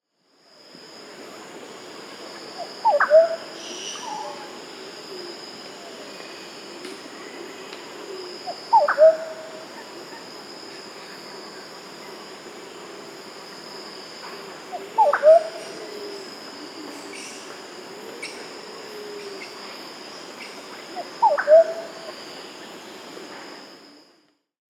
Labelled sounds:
Dusky-brown Oriole (Oriolus phaeochromus)
- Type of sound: song
- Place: Weda, Central Halmahera, North Maluku, Indonesia
- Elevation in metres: 80
- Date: 2019-09-01 08:00